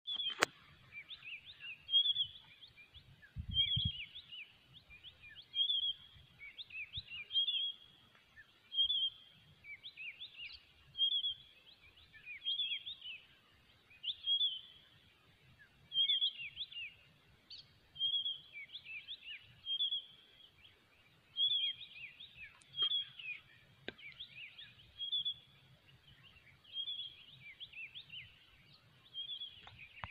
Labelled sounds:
White-browed Scrub Robin (Cercotrichas leucophrys)
- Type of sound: song
- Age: adult
- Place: Mandegee farm, oloitoktok, Kenya
- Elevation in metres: 1500
- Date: 2021-07-18 9:51
- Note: on top of a bush